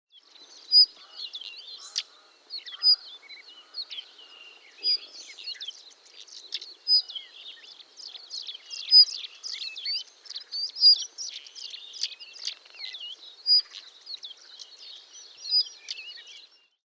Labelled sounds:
African Stonechat (Saxicola torquatus)
- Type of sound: call
- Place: Plains around Chelinda, Nyika NP, Malawi
- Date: 2017-12-11 04:45